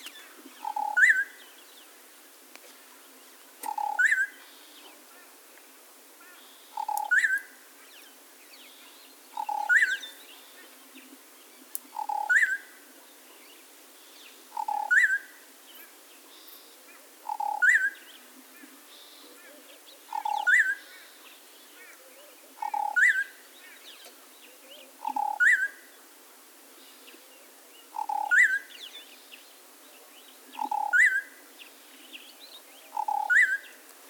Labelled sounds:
Slate-colored Boubou (Laniarius funebris)
- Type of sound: call, duet
- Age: adult
- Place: Meru National Park, Meru County, Kenya
- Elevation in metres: 650
- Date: 2024-03-07 16:30
- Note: Birds calling from bush in arid combretum and thorn bush. Recording amplified and noise below 250 kHz removed using Audacity